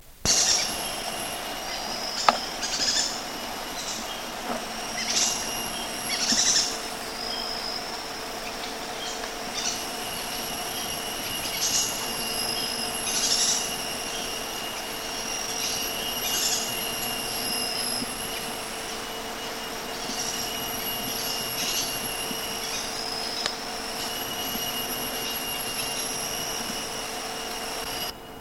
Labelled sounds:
Chestnut-crested Yuhina (Staphida everetti)
- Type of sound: call
- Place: Sabah; Gunung Danum, at the top, Malaysia
- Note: Previously published on AVoCet as AV5712. Certainty: slightly less than 100%. ID determined by: not specifically indicated; recordist normally sees birds recorded and indicates if any question; rather similar to AV 476-477. GPS: rough estimate from Google Earth. Recorded June 1989